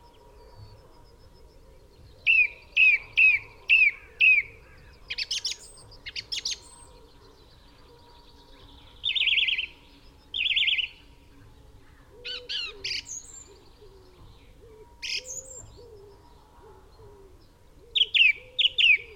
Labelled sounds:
Song Thrush (Turdus philomelos)
- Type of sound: song